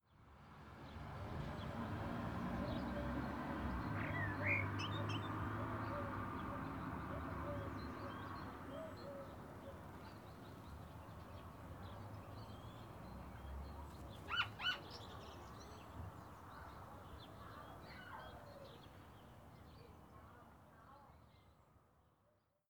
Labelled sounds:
Common Blackbird (Turdus merula)
- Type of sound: song
- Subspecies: merula
- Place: Hochdorf / Enz, Baden-Württemberg, Germany
- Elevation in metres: 360
- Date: 2022-03-20 15:57